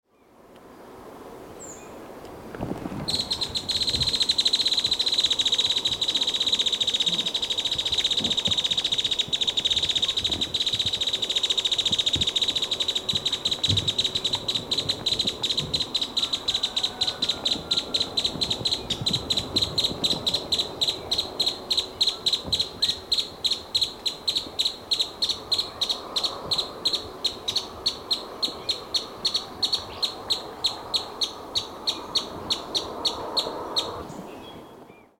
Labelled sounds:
Curve-winged Sabrewing (Pampa curvipennis)
- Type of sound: alarm call
- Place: Sierra de Ocotitlan, Mexico
- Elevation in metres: 1250
- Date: 2016-03-01 11:00